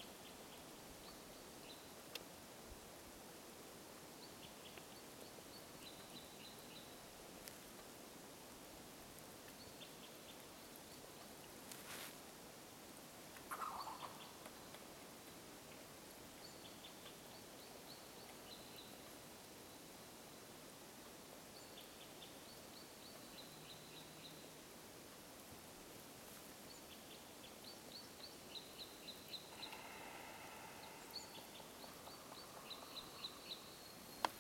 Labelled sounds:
Red Crossbill (Loxia curvirostra)
- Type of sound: song